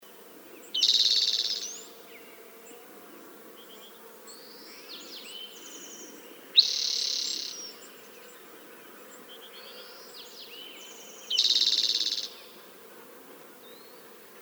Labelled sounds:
Spotted Towhee (Pipilo maculatus)
- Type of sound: song
- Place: Mammoth Crater, Siskiyou County, California, United States
- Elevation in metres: 1500
- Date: 2015-04-21 07:36